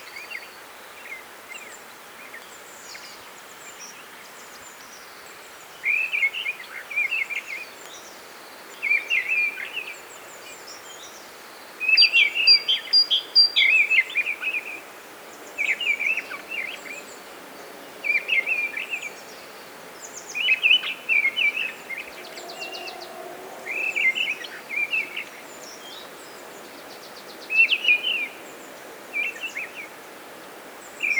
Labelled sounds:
Mistle Thrush (Turdus viscivorus)
- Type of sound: song